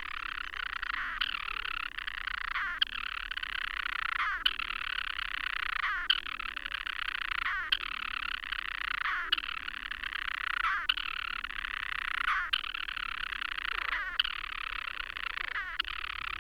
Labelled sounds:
European Storm Petrel (Hydrobates pelagicus)
- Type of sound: song